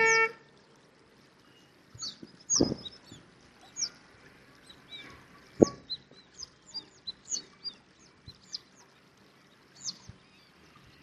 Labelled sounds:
River Tern (Sterna aurantia)
- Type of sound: call